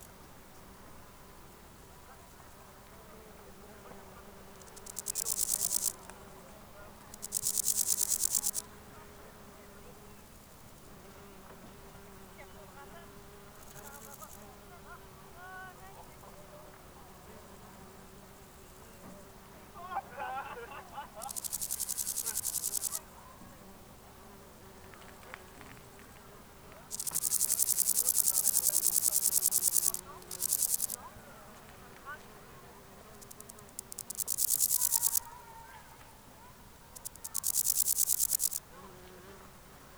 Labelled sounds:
Chorthippus binotatus
- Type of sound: calling song